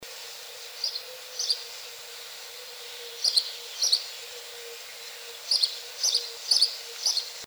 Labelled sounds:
House Sparrow (Passer domesticus)
- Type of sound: call
- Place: Lauffen am Neckar, Germany
- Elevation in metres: 180
- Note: Natural vocalizations of male in suburban neighborhood. Recorded with inferior equipment